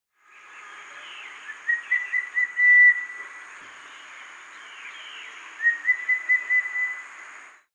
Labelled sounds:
Changeable Hawk-Eagle (Nisaetus cirrhatus)
- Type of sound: call
- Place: Kudawa area, Sri Lanka
- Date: 2016-03-31 16:00
- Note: Immature bird near its nest